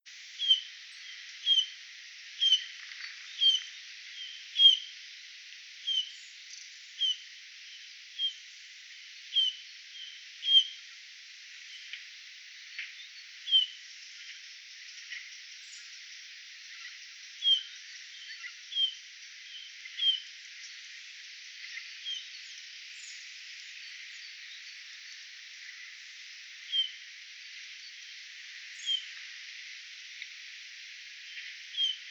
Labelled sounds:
Eurasian Bullfinch (Pyrrhula pyrrhula)
- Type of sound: call
- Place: Westbroek, De Bilt, Utrecht, Netherlands
- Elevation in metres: 0
- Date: 2014-12-30 15:36